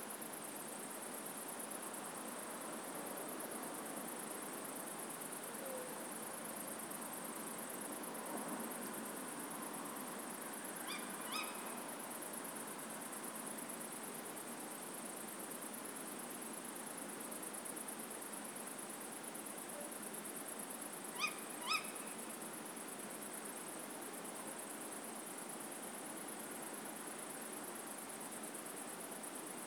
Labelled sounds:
Tawny Owl (Strix aluco)
- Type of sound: call